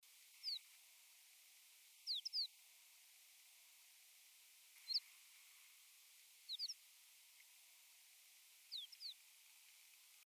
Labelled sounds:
Temminck's Lark (Eremophila bilopha)
- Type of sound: flight call
- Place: Hegra, AlUla, Al Madinah Province, Saudi Arabia
- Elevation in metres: 950
- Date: 2021-12-12 09:35